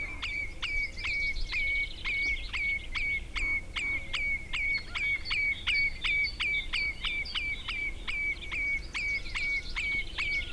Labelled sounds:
Common Redshank (Tringa totanus)